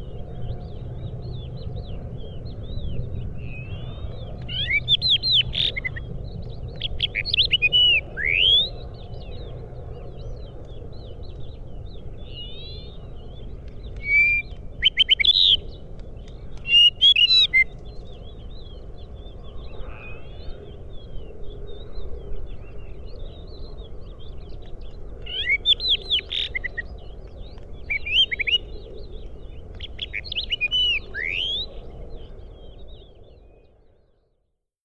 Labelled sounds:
Dupont's Lark (Chersophilus duponti)
- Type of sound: song